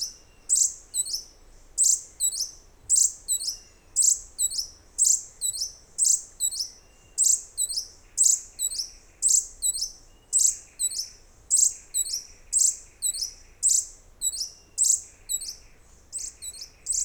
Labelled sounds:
Great-billed Hermit (Phaethornis malaris)
- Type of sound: song